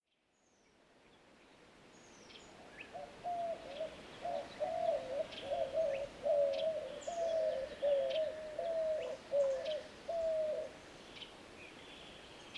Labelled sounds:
White-winged Dove (Zenaida asiatica)
- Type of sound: call
- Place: Cave Creek Ranch, Portal, Cochise County, Arizona, United States
- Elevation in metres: 1500
- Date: 2016-05-14 08:00
- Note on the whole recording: Birds are roosting in deciduous trees out of sight. As they are approached they go silent. Recording is as made with 8 dB boost to gain and removal o f footsteps